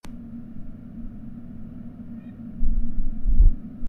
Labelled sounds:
Western Swamphen (Porphyrio porphyrio)
- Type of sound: nocturnal flight call
- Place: Campo de Gibraltar (near Tarifa), Cádiz, Andalucía, Spain
- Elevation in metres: 20
- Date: 2019-11-28 04:30
- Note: about to cross the Strait of Gibraltar to Africa